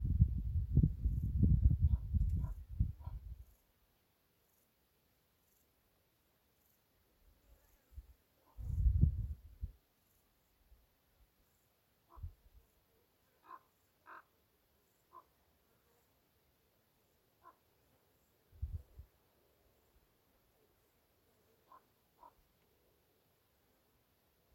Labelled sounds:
Northern Raven (Corvus corax)
- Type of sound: flight call
- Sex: female, male
- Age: adult
- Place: Cotronei, Provincia di Crotone, Calabria, Italy
- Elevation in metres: 500
- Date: 2021-02-21 10:00